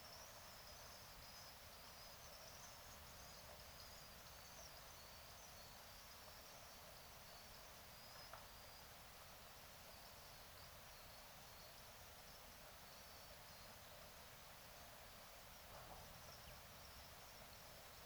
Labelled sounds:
White-rumped Swift (Apus caffer)
- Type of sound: begging call